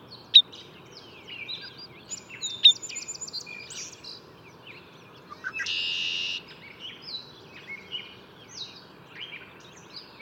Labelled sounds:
Spotted Sandpiper (Actitis macularius)
- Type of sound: call